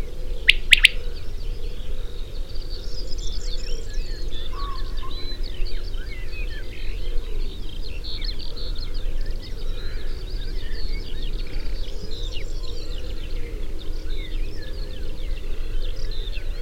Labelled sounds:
Common Quail (Coturnix coturnix)
- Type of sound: call